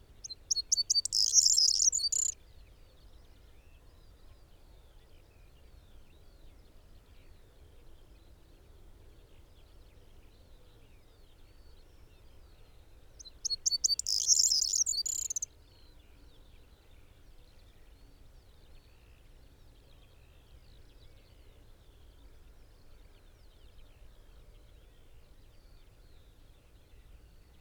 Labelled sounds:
Corn Bunting (Emberiza calandra)
- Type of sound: song